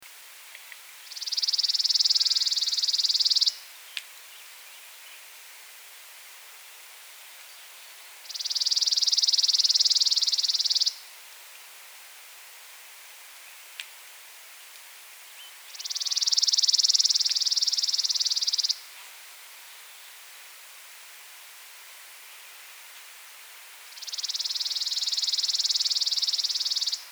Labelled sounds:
Chipping Sparrow (Spizella passerina)
- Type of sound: song
- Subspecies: arizonae
- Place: Keenes Horse Camp/ Muddy Meadows Area, Skamania County, Washington, United States
- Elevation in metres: 1300
- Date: 2015-06-17 16:59